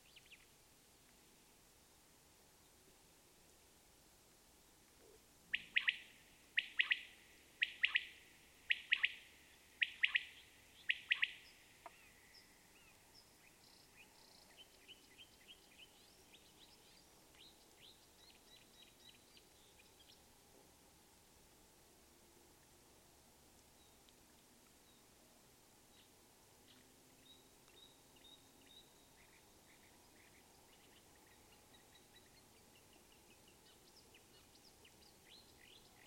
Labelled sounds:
Common Quail (Coturnix coturnix)
- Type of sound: song